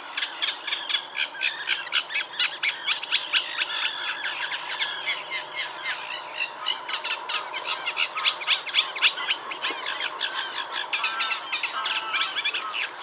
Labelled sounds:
Eurasian Reed Warbler (Acrocephalus scirpaceus)
- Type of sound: song